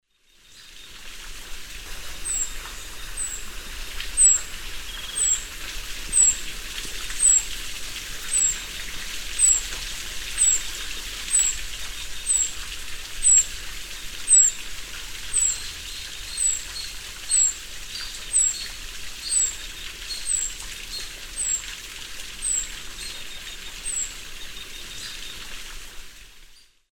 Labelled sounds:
Green-backed Hillstar (Urochroa leucura)
- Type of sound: call, song
- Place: Napo: km 11.6 Narupa-Loreto road, Ecuador
- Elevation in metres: 1275